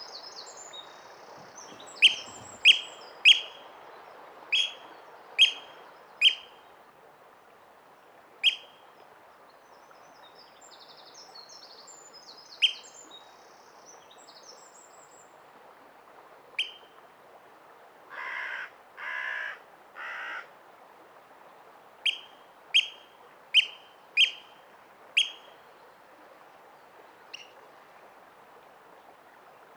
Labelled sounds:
Eurasian Oystercatcher (Haematopus ostralegus)
- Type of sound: alarm call